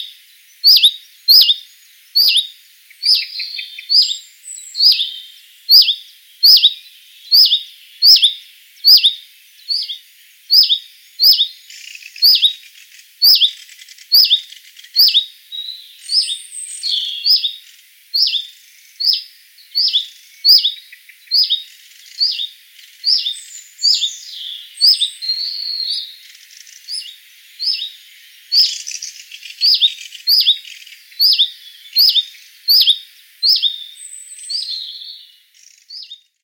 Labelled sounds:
Common Chiffchaff (Phylloscopus collybita)